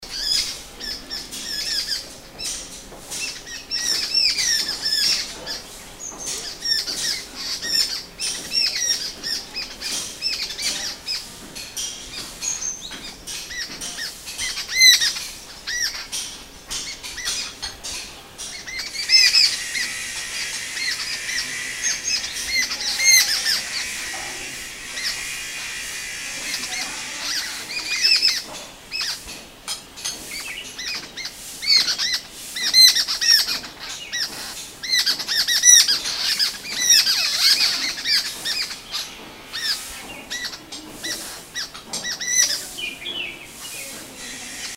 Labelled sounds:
Jungle Babbler (Argya striata)
- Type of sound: call
- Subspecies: striata
- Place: Tiger Camp Lodge, Pampapuri, Uttarakhand, India
- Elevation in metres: 600
- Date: 2011-03-03
- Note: Several birds in the grounds of the with some construction work in the background